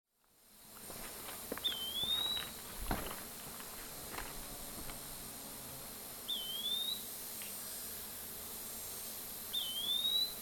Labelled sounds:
Eastern Wood Pewee (Contopus virens)
- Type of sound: call
- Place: Montaña La Estrechura o Crudeza, Guata, Olancho, Honduras
- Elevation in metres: 1400
- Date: 2013-05-05 07:00